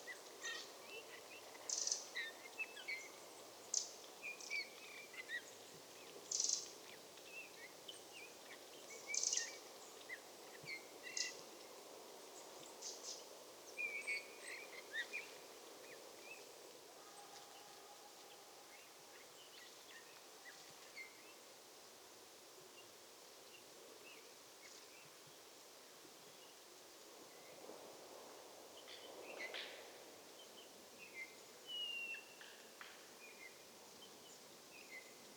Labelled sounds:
Eurasian Bullfinch (Pyrrhula pyrrhula)